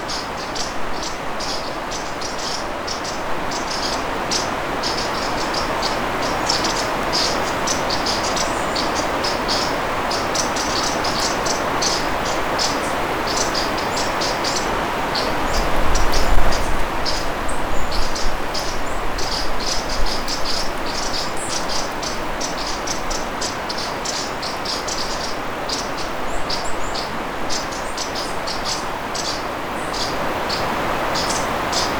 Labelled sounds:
Dusky-faced Tanager (Mitrospingus cassinii)
- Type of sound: song